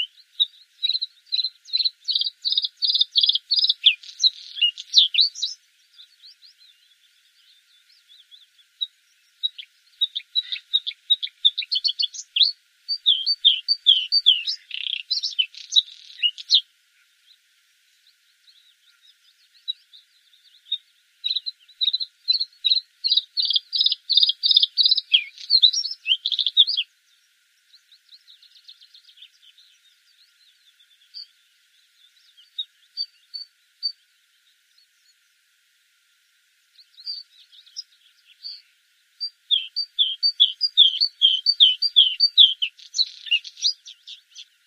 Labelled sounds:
Bluethroat (Luscinia svecica)
- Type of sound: song